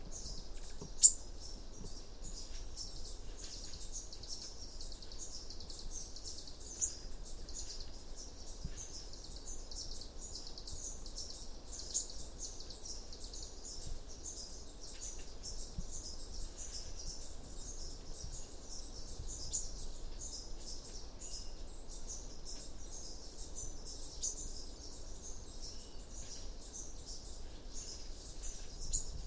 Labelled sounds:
Colima Warbler (Leiothlypis crissalis)
- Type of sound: call
- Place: Volcan Nieve, Jalisco, Mexico
- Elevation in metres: 3000
- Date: 2017-01-08 08:00
- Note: wildtronics mono amplified DR05 in dense segond growth vegetation